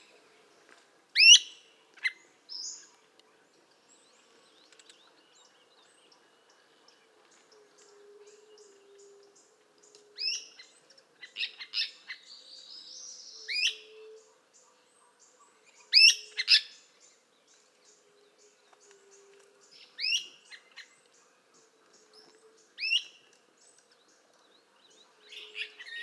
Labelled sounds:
Nutting's Flycatcher (Myiarchus nuttingi)
- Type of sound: call